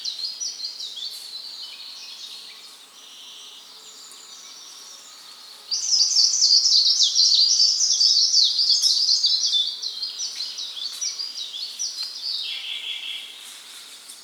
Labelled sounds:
Two-barred Warbler (Phylloscopus plumbeitarsus)
- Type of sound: song
- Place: Slyudyansky District, Buryatia, Russian Federation
- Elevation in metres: 500
- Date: 2019-06-20 05:00